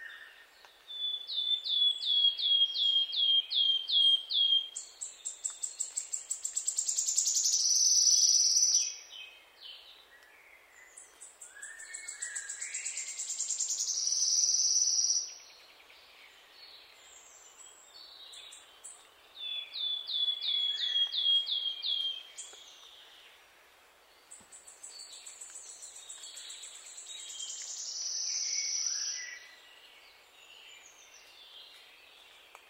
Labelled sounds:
Wood Warbler (Phylloscopus sibilatrix)
- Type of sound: song